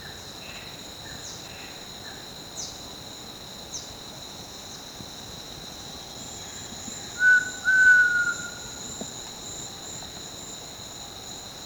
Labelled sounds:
Ochre-striped Antpitta (Grallaria dignissima)
- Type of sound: song